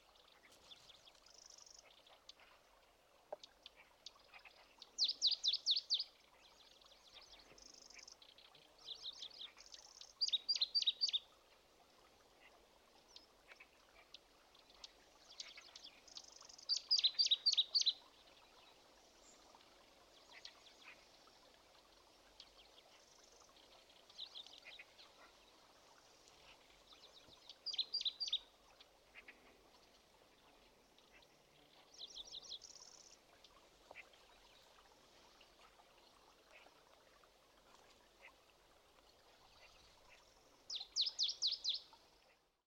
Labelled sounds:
Dusky Warbler (Phylloscopus fuscatus)
- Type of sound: subsong